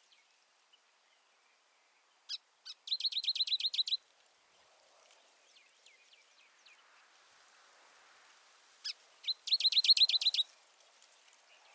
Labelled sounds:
Canyon Towhee (Melozone fusca)
- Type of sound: song